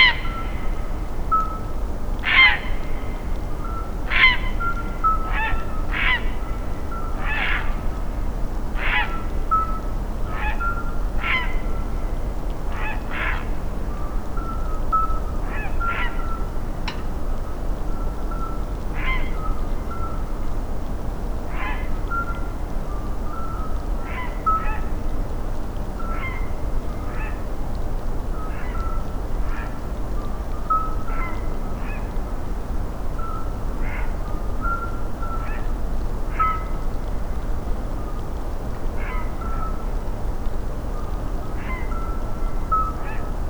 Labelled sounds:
Grey Heron (Ardea cinerea)
- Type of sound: nocturnal flight call